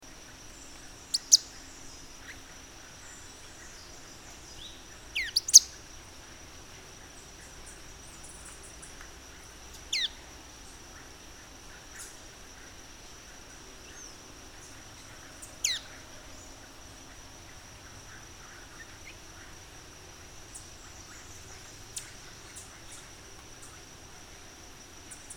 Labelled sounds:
White-lored Euphonia (Euphonia chrysopasta)
- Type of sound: call
- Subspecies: chrysopasta
- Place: Mirador de Lumbaqui, Sucumbios, Ecuador
- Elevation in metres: 820
- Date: 2011-07-25 08:10